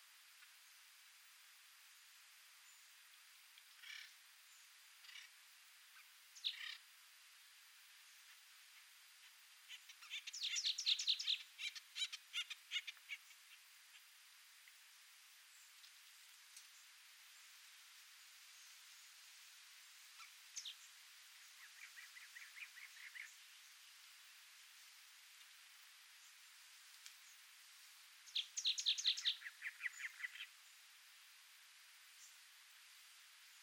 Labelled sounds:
Canyon Towhee (Melozone fusca)
- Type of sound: song